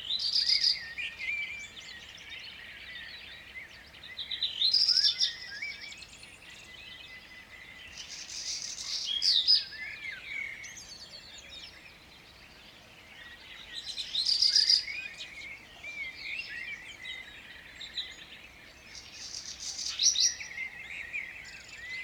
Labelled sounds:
Black Redstart (Phoenicurus ochruros)